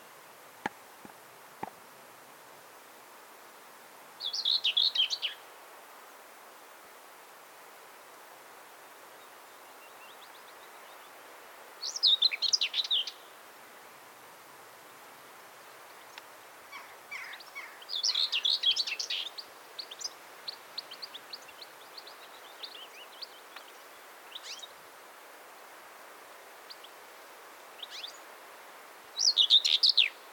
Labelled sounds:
Common Whitethroat (Curruca communis)
- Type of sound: song